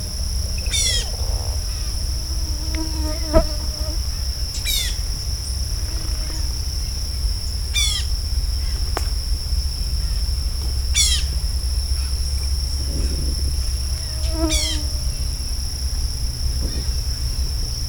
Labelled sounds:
Grey Catbird (Dumetella carolinensis)
- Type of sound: call